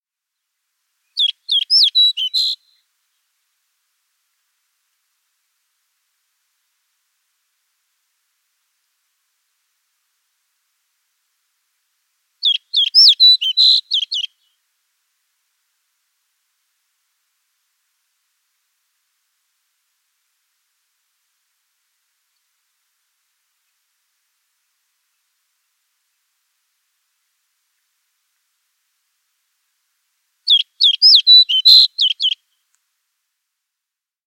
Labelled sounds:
Snow Bunting (Plectrophenax nivalis)
- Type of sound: song
- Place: Geatnjajavri, Finnmark, Varanger penisula, Norway
- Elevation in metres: 260
- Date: 2018-06-05 04:00